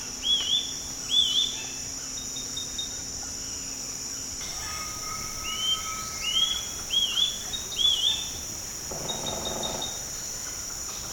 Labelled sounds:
Grey-crowned Flatbill (Tolmomyias poliocephalus)